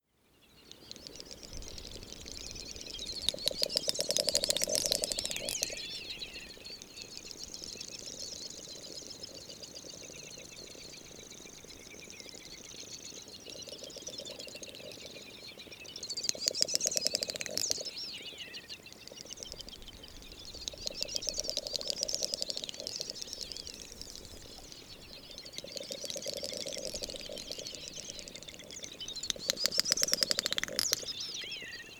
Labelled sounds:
Great Snipe (Gallinago media)
- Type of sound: song
- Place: Lawki Swamp, Biebrzanski NP, Gmina Trzcianne (near Stójka), moniecki, podlaskie, Poland
- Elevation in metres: 160
- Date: 2021-05-21 20:50
- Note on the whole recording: Recording made on the probably biggest Great Snipe's lek in Europe - located on Ławki Fen, Biebrza National Park (no exact position given for protective reasons). In 2021 there were maximum of about 55 males displaying at the site and more than 10 females residing in the vicinity. At the moment the recording was made between 40 to 45 birds were singing on the lek